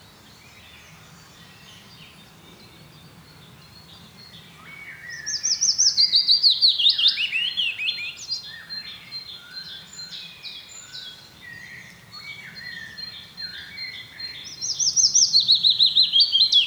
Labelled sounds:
Willow Warbler (Phylloscopus trochilus)
- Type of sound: song